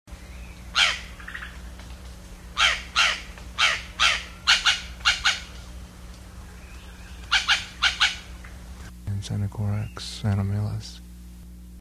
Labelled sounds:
Purplish Jay (Cyanocorax cyanomelas)
- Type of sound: song
- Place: Fazenda Santa Teresa, Rio Pixiam, MT, Brazil
- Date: 2002-06-07 9:55